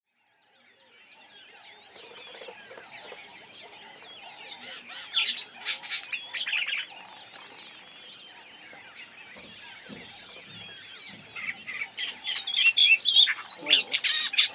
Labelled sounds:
Mocking Cliff Chat (Thamnolaea cinnamomeiventris)
- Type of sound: song
- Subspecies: subrufipennis
- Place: Oloololo Escarpment, West Maasai Mara, Kenya
- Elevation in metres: 1800
- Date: 2017-11-30 06:00